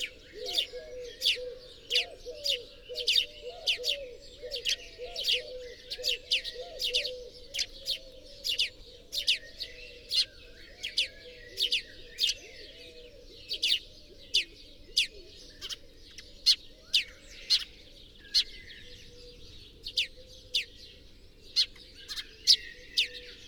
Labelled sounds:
Eurasian Tree Sparrow (Passer montanus)
- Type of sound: call